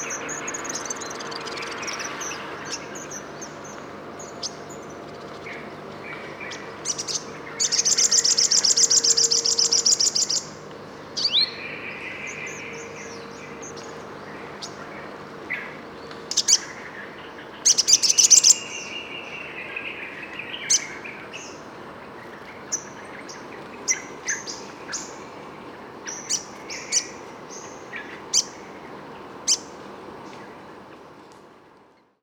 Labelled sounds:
Olive-backed Sunbird (Cinnyris jugularis)
- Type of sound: song